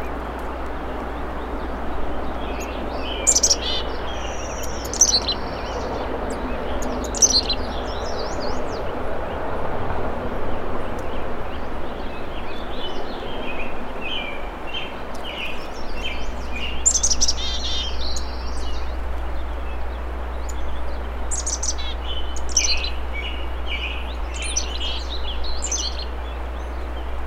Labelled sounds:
Black-capped Chickadee (Poecile atricapillus)
- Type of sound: call